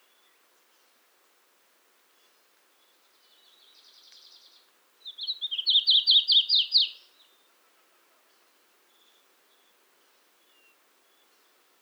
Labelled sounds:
Painted Whitestart (Myioborus pictus)